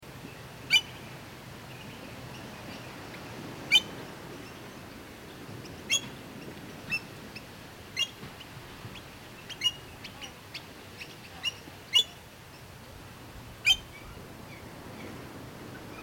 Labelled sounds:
Beach Stone-curlew (Esacus magnirostris)
- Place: Inskip, Gympie Regional, Queensland, Australia
- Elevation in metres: 0
- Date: 2021-04-14 10:30
- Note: A bird calling above the high tide line on a beach with two other birds hiding under bushes - possibly a nest site